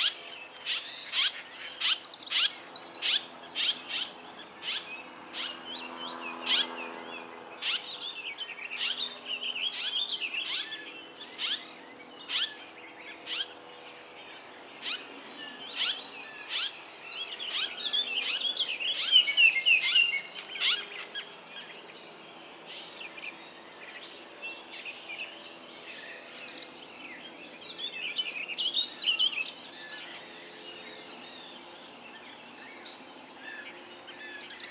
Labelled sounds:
Baltimore Oriole (Icterus galbula)
- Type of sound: alarm call